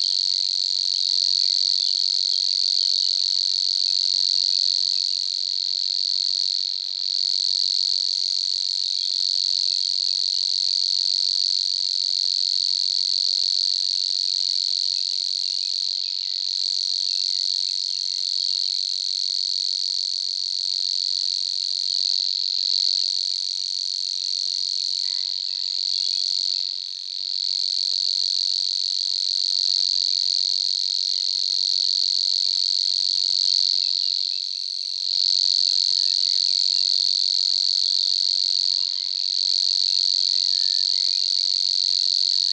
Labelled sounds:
Savi's Warbler (Locustella luscinioides)